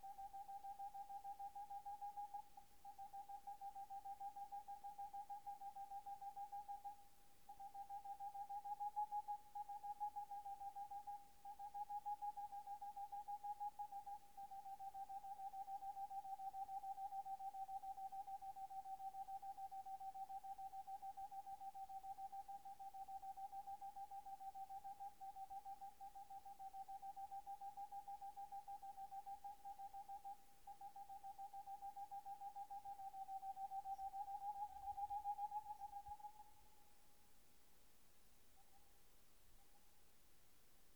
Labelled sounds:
Boreal Owl (Aegolius funereus)
- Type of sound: song